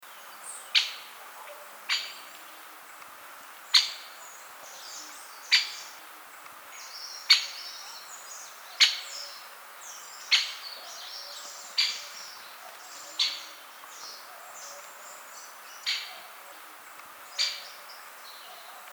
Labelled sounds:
Great Spotted Woodpecker (Dendrocopos major)
- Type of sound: call
- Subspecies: brevirostris
- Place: Terelj, Erdene, Töv, Mongolia
- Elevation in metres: 1500
- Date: 2017-06-09 06:33